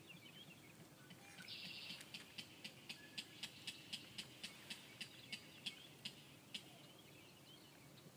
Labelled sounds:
Clapper Rail (Rallus crepitans)
- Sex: male
- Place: Middletown, New Castle County, Delaware, United States
- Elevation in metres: 0
- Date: 2016-05-01 18:00